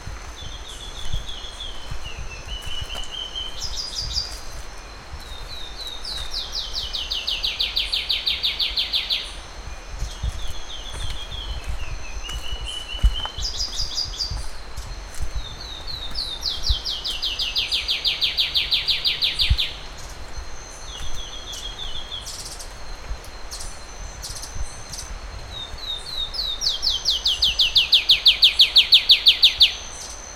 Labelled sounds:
Buff-rumped Warbler (Myiothlypis fulvicauda)
- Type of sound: song